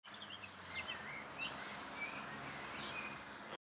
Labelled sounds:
Common Firecrest (Regulus ignicapilla)
- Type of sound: song
- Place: Locarno, Locarno, Ticino, Switzerland
- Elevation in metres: 200
- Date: 2017-06-03 09:00